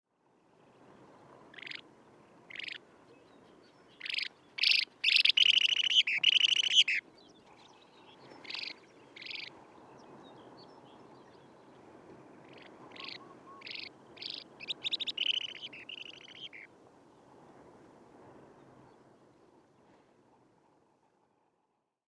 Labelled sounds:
Long-billed Dowitcher (Limnodromus scolopaceus)
- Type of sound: song
- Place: Barrow, North Slope Borough, Alaska, United States
- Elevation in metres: 0
- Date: 2017-06-10 23:13